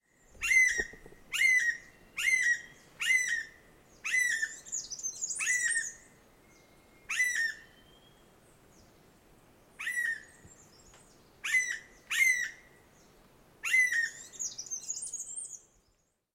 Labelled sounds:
Subtropical Cacique (Cacicus uropygialis)
- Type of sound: call
- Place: Cabañas San Isidro, Cosanga, Napo, Ecuador
- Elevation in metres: 2100
- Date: 2016-07-13 06:00
- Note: Calling from garden in San Isidro. Not seen, but others seen nearby subsequently